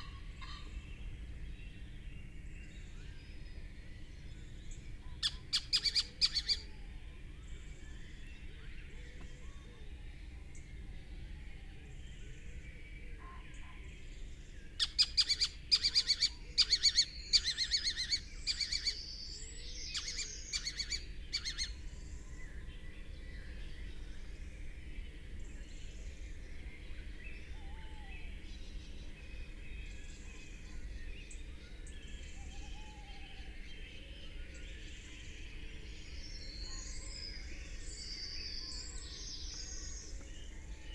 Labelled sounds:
Little Owl (Athene noctua)
- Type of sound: call